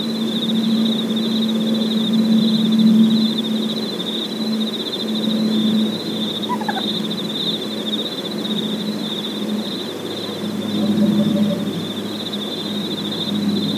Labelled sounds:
Western Screech Owl (Megascops kennicottii)